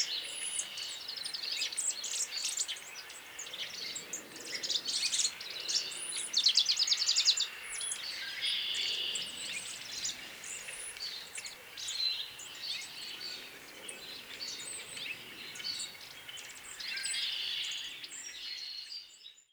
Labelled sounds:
Chipping Sparrow (Spizella passerina)